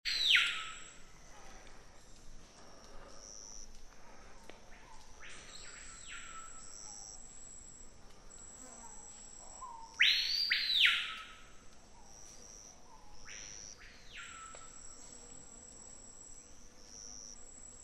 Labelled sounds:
Screaming Piha (Lipaugus vociferans)
- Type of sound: song
- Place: Sabanitas, Inirida, Guainia, Colombia
- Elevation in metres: 90
- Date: 2017-02-18 09:00